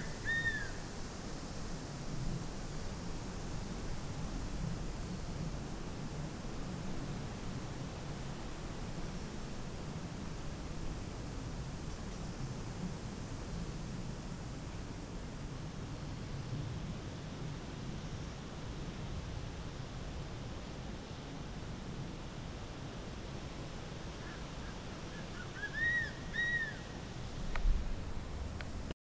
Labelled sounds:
Crested Serpent Eagle (Spilornis cheela)
- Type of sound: call